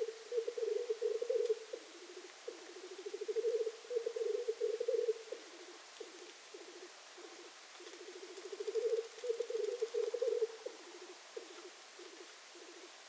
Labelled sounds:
Black Grouse (Lyrurus tetrix)